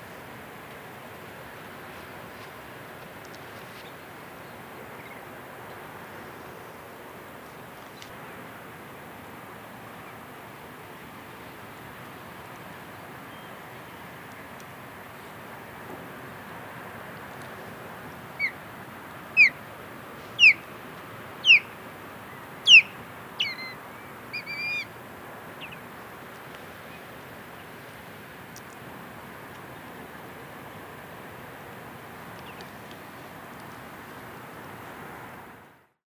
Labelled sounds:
Western Osprey (Pandion haliaetus)
- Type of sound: call